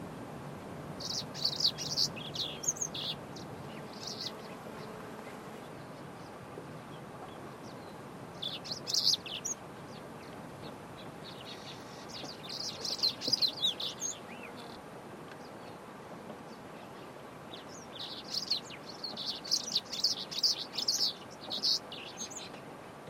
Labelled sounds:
Yellow Canary (Crithagra flaviventris)
- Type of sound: song